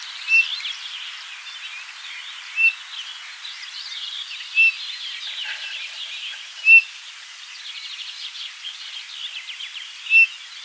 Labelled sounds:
Eurasian Bullfinch (Pyrrhula pyrrhula)
- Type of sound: call, song
- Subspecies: pyrrhula
- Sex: male
- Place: Baden-Württemberg (near Feldberg (Schwarzwald)), Freiburg, Baden-Württemberg, Germany
- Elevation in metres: 1400
- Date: 2017-06-08 06:30
- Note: calls (song?) of a male